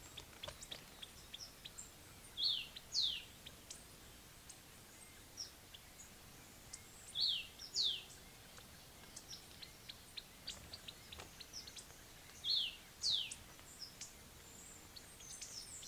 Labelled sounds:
White-throated Tyrannulet (Mecocerculus leucophrys)